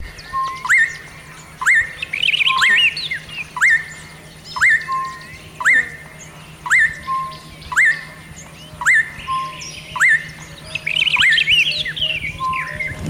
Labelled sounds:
Black Boubou (Laniarius nigerrimus)
- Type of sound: call
- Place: Manda Island, Kenya
- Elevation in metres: 0
- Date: 2012-03-25 08:00
- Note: Just to completely confuse things, there's a Tropical Boubou (sublacteus) calling in the background